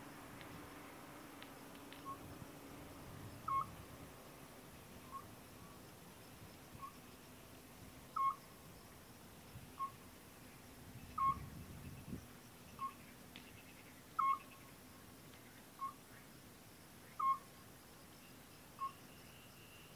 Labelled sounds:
Cyprus Scops Owl (Otus cyprius)